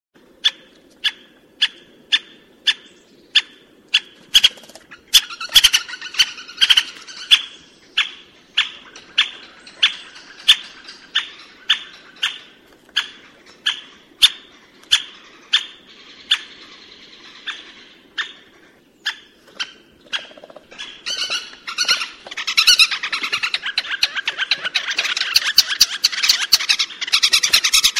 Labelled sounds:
White-backed Woodpecker (Dendrocopos leucotos)
- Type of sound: Call
- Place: Sweden
- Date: 2011-03-30 10:01
- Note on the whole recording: Call from female and calls of two males during territorial dispute. Because of the species extremely vulnerable position in Sweden have no location specified